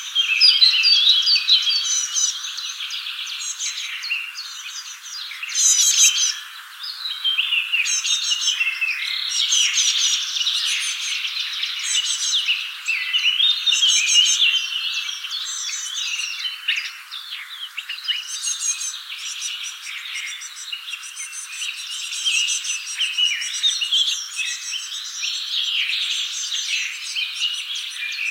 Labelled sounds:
Great Tit (Parus major)
- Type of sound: call